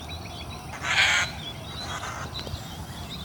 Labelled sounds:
Sulphur-crested Cockatoo (Cacatua galerita)
- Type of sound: flight call
- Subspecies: fitzroyi
- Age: adult
- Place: Charles Darwin University, Darwin Municipality, Northern Territory, Australia
- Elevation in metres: 10
- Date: 2021-04-22 07:14